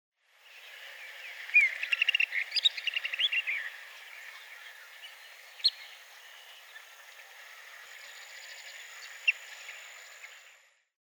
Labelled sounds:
Long-billed Dowitcher (Limnodromus scolopaceus)
- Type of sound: call, song
- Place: Viera Wetlands, Florida, United States
- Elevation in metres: 10
- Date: 2013-11-30 09:32
- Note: from a feeding flock of a few dozen Long-billed Dowitchers in a shallow fresh water sewage pond